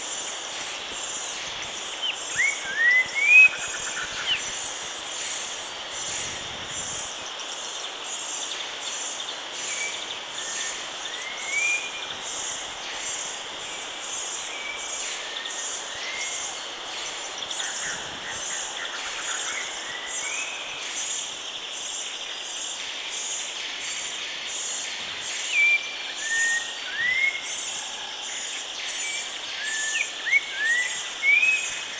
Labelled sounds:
Tanzanian Illadopsis (Illadopsis distans)